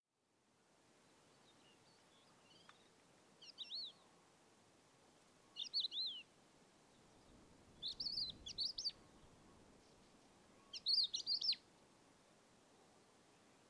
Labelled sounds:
Thekla's Lark (Galerida theklae)
- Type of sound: flight call, song
- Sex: male
- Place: Barão de São João (near Praia da Luz), Lagos, Faro District, Portugal
- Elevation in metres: 80
- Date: 2021-10-23 09:30